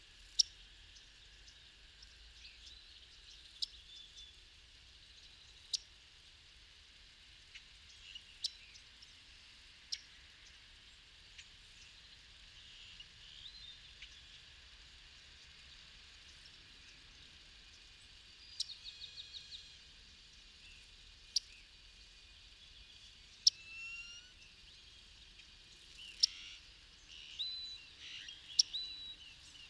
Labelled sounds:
Myrtle Warbler (Setophaga coronata)
- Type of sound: call
- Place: Iztapalapa (near Ciudad de México), Ciudad de México, Mexico
- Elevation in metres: 2200
- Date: 2021-01-27 08:00